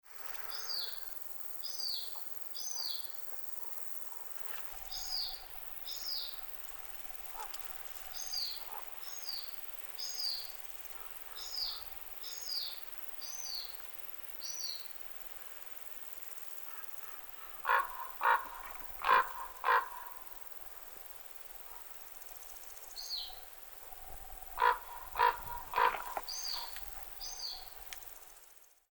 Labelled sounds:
Western Marsh Harrier (Circus aeruginosus)
- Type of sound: call
- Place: Gmina Dąbrówno (near Jankowice), działdowski, warmińsko-mazurskie, Poland
- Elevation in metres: 170
- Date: 2016-07-22 13:00